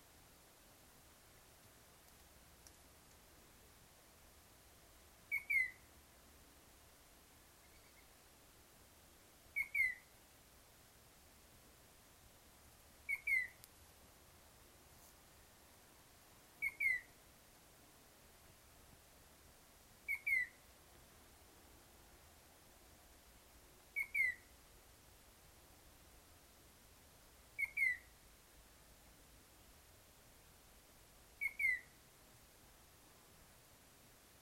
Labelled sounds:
Bolivian Antpitta (Grallaria cochabambae)
- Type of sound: song